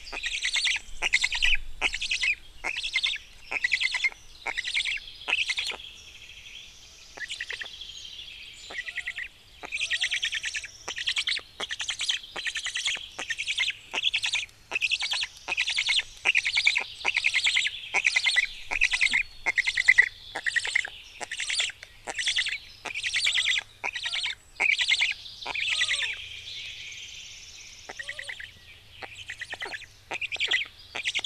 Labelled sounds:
Black Stork (Ciconia nigra)